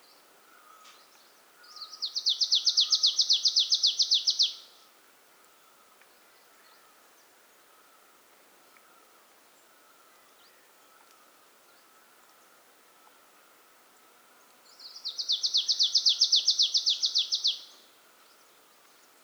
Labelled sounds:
Hume's Treecreeper (Certhia manipurensis)
- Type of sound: song
- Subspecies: manipurensis
- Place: Kanpetlet-Mindat Rd, Myanmar
- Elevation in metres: 2460
- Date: 2020-03-07 17:47